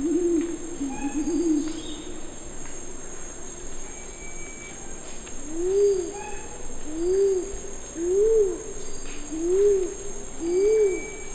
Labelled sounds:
Pink-spotted Fruit Dove (Ptilinopus perlatus)
- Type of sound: song